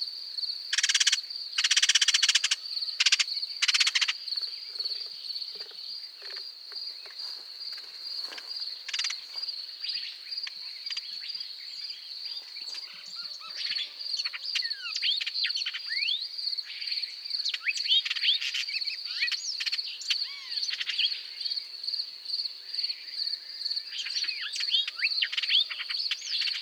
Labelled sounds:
Hooded Oriole (Icterus cucullatus)